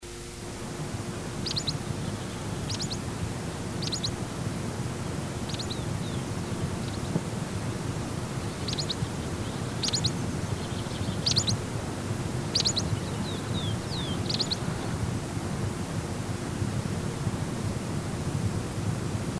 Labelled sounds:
Grey-hooded Parakeet (Psilopsiagon aymara)
- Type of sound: call
- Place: Cochabamba: Cerro Kheñwa Sandora, Bolivia
- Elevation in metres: 4150
- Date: 1987-04-13
- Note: Ref. tape 3B 456-462